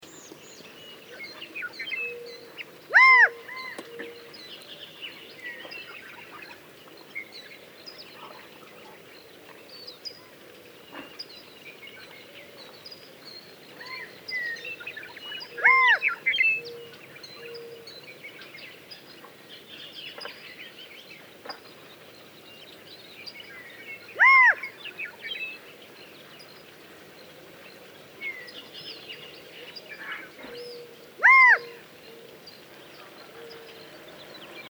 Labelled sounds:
California Quail (Callipepla californica)
- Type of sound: song
- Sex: male
- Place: Sand Creek Rd, Colusa County, California, United States
- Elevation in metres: 170
- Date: 2016-04-10 06:23